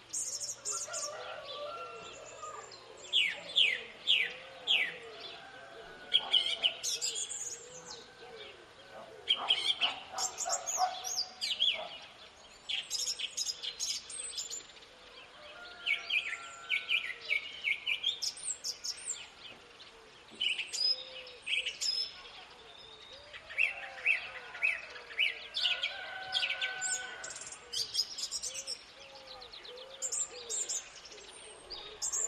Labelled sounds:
Song Thrush (Turdus philomelos)
- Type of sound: song